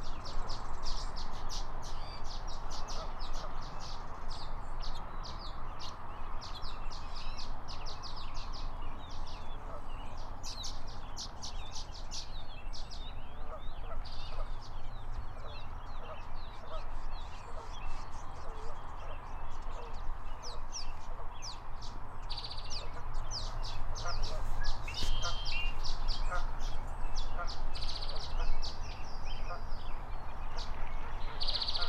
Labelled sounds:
Violet-green Swallow (Tachycineta thalassina)